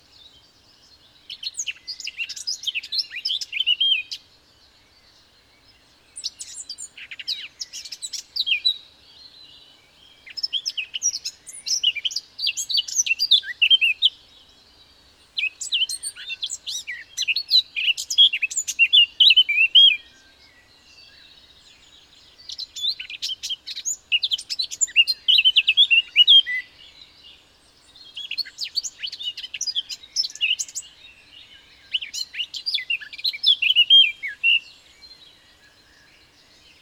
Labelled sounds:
Eurasian Blackcap (Sylvia atricapilla)
- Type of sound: song
- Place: Séméac, Hautes-Pyrénées, Occitanie, France
- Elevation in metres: 340
- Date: 2019-04-15 08:00